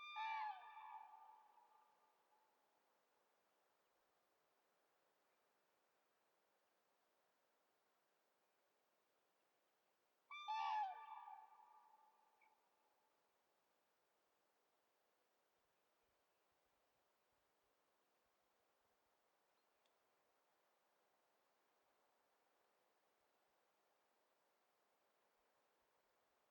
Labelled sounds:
Common Crane (Grus grus)
- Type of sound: call